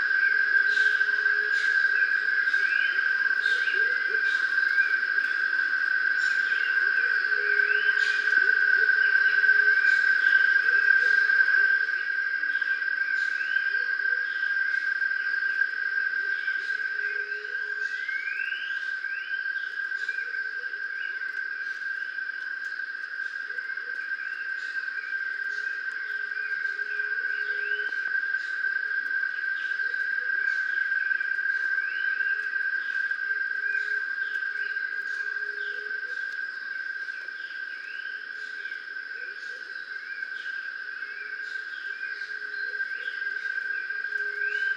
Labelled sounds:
Highland Guan (Penelopina nigra)